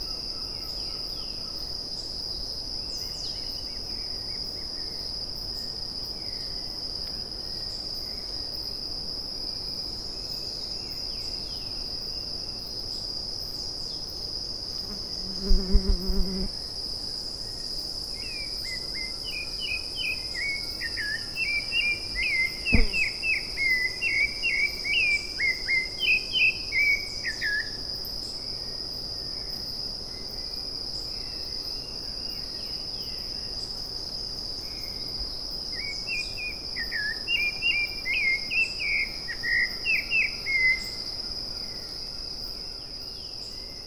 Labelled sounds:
Rufous-bellied Thrush (Turdus rufiventris)
- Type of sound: song